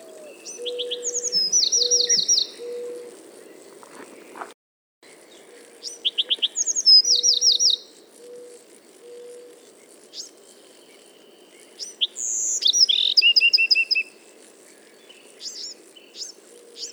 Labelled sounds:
Bewick's Wren (Thryomanes bewickii)